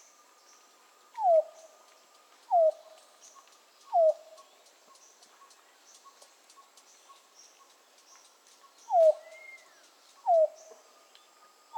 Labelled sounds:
Amazonian Antpitta (Hylopezus berlepschi)
- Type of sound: song